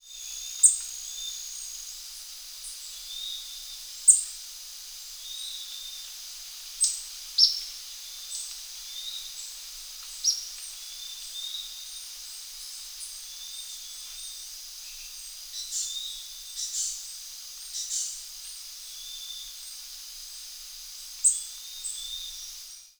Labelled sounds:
Fiery-throated Fruiteater (Pipreola chlorolepidota)
- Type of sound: call
- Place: Wild Sumaco Lodge, Cantón Archidona, Napo, Ecuador
- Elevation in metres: 1500
- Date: 2024-03-06 11:20